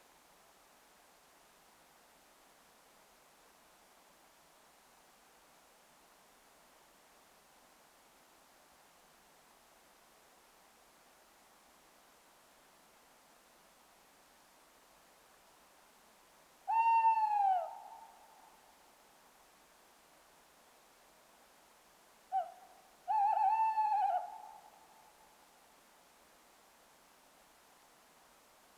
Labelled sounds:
Tawny Owl (Strix aluco)
- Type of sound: song